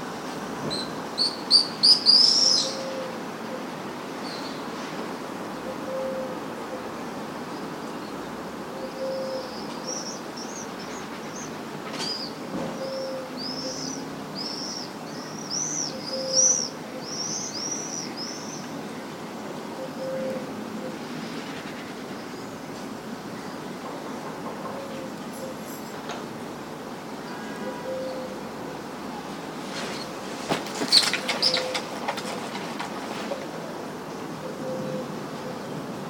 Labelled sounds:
Common Swift (Apus apus)
- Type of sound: call